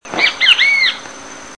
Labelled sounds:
Great Kiskadee (Pitangus sulphuratus)
- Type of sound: song
- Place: Mapane, Suriname
- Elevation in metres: 20
- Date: 1984-03-09